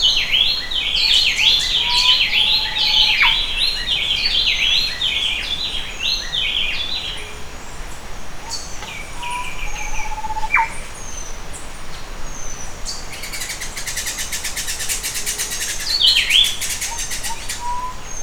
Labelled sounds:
Rufous-and-white Wren (Thryophilus rufalbus)
- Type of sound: song